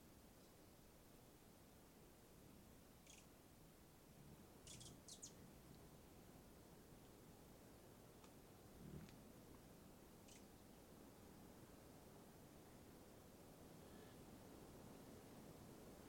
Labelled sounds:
Tyrian Metaltail (Metallura tyrianthina)
- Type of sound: song